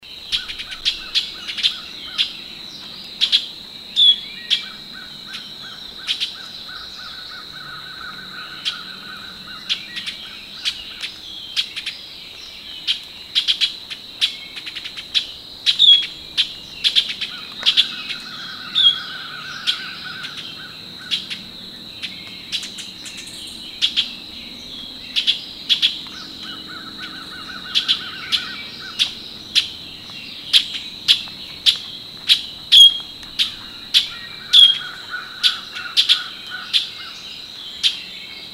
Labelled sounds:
Orchard Oriole (Icterus spurius)
- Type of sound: call, song
- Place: United States Songbird Trail, Norris Dam, Anderson, Tennessee, United States
- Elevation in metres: 260
- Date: 2013-06-16 08:30